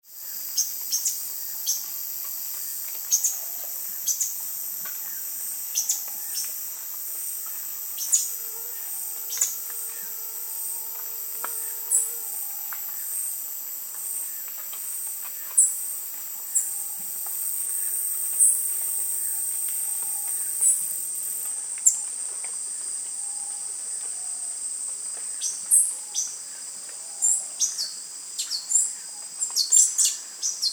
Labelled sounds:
Tawny-crested Tanager (Tachyphonus delatrii)
- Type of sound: call, flight call, song
- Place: El Valle-Utría National Park Trail, Colombia
- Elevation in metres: 30
- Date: 2017-01-29 09:03
- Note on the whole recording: Several individuals foraging at low/mid level. Habitat: secondary forest